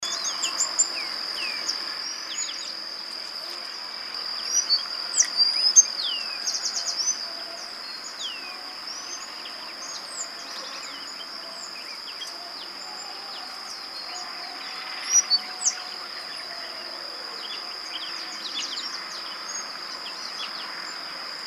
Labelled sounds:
Papyrus Canary (Crithagra koliensis)
- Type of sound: song
- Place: Hippo Point, Kisumu, Kisumu County, Kenya
- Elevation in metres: 1100
- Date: 2018-11-25 07:31